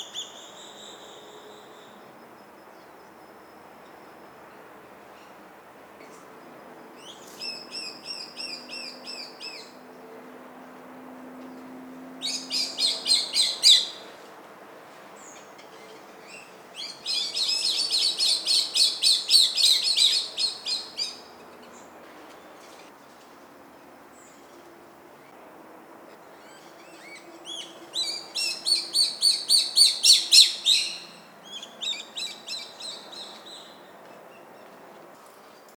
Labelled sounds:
Biscutate Swift (Streptoprocne biscutata)
- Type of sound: flight call